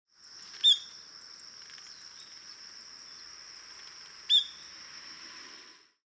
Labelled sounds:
Brown-eared Bulbul (Hypsipetes amaurotis)
- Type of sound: call
- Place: Banna Park, Ishigaki-jima, Japan
- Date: 2015-05-26 7:30